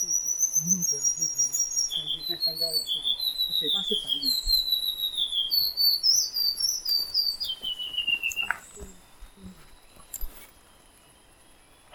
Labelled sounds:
White-browed Shortwing (Brachypteryx montana)
- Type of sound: song
- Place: Lake Holon South Cotabato Mindanao, Philippines
- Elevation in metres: 1100
- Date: 2018-05-13 12:00